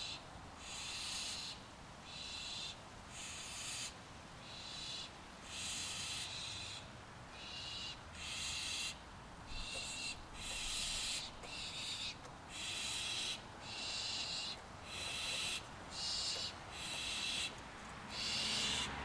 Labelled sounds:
Western Barn Owl (Tyto alba)